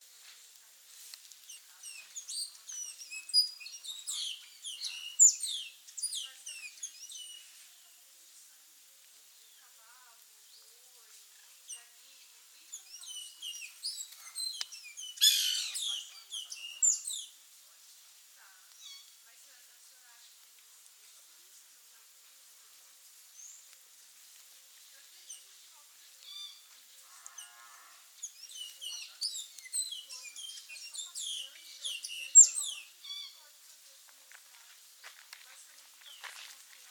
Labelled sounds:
Greyish Baywing (Agelaioides badius)
- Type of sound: song
- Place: Coxipo, Cuiabá, Mato Grosso, Brazil
- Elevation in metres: 160
- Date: 2017-04-02 12:00
- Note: Recording filtered and amplified